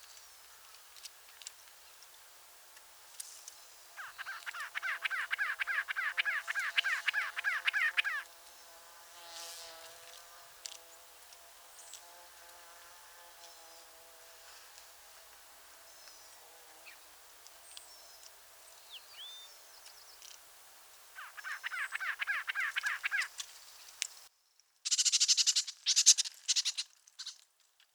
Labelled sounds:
Boucard's Wren (Campylorhynchus jocosus)
- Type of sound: call